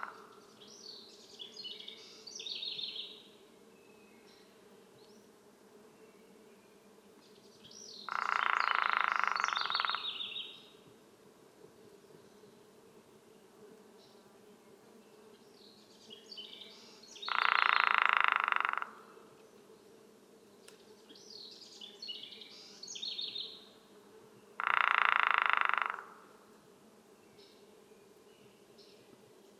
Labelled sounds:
Hairy Woodpecker (Leuconotopicus villosus)
- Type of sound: drumming